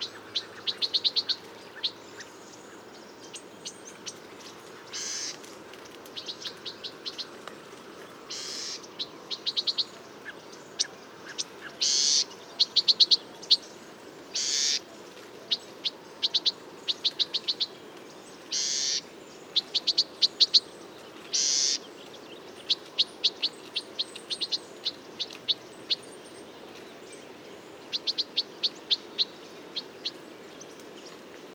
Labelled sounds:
Bewick's Wren (Thryomanes bewickii)
- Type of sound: call